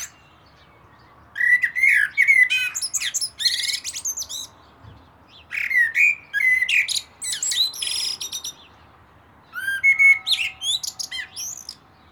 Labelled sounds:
Common Blackbird (Turdus merula)
- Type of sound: song